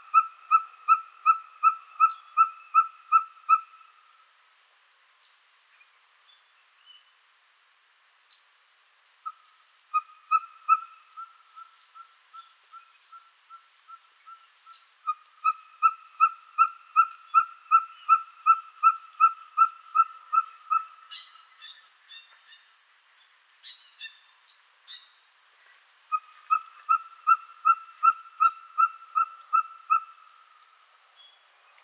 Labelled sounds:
Ferruginous Pygmy Owl (Glaucidium brasilianum)
- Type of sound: song